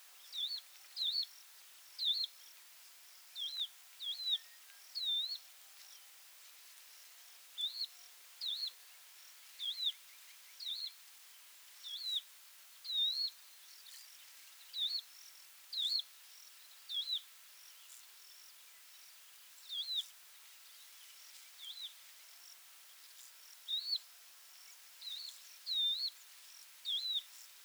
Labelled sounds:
Crested Lark (Galerida cristata)
- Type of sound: call
- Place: Arrondissement de Béziers (near Lespignan), Hérault, Occitanie, France
- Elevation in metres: 0
- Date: 2023-05-29 10:00